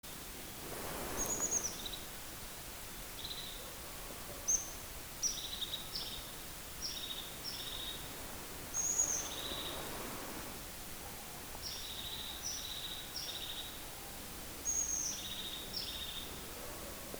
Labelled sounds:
European Crested Tit (Lophophanes cristatus)
- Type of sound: song
- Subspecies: cristatus
- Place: Kilemarskiy rayon, Respublika Mariy El, Russian Federation
- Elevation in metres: 120
- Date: 2016-04-02 05:00